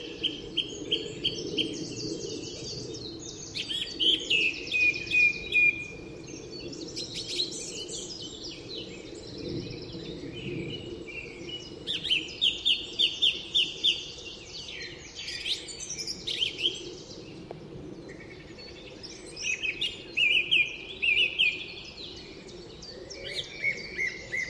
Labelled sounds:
Song Thrush (Turdus philomelos)
- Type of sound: song